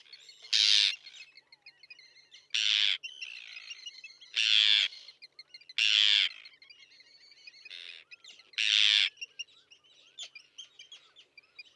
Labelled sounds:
Arctic Tern (Sterna paradisaea)
- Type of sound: call
- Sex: female, male
- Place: Balsfjord kommune, Troms, Norway
- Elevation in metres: 10
- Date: 2006-06-07 16:00